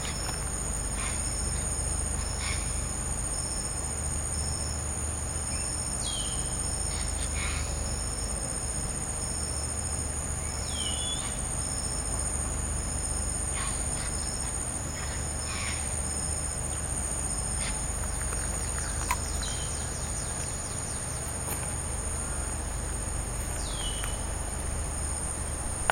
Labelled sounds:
Grey Parrot (Psittacus erithacus)
- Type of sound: call
- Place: Sempaka Remnant Forest Malabo, Equatorial Guinea
- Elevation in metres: 60
- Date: 2016-10-26 16:30